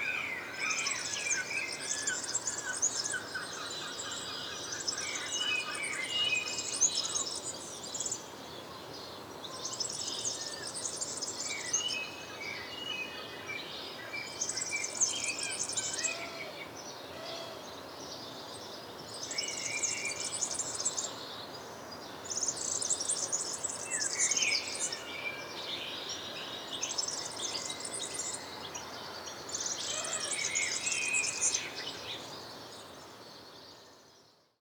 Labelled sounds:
European Serin (Serinus serinus)
- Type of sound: song